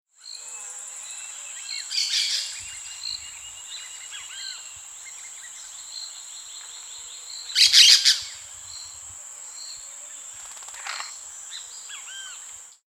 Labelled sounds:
Orange-chinned Parakeet (Brotogeris jugularis)
- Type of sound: call
- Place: Mana Dulce, Cundinamarca, Colombia
- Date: 2010-01-04 17:45